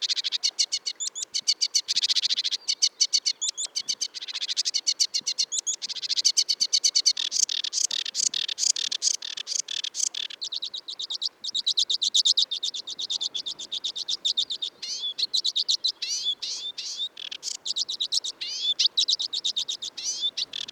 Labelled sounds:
Sedge Warbler (Acrocephalus schoenobaenus)
- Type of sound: song